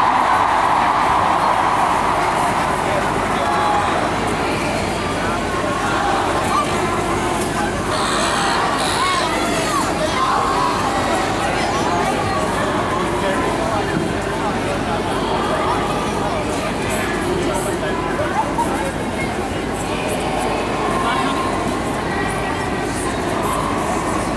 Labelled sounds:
Silver Gull (Chroicocephalus novaehollandiae)
- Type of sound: call